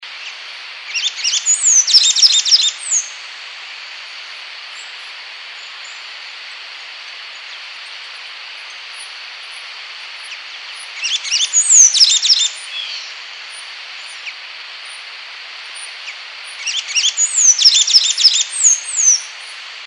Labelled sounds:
Sayaca Tanager (Thraupis sayaca)
- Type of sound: song
- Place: Tariquia, Los Pinos, Tarija, Bolivia
- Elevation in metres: 1700
- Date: 2005-01-19 9:55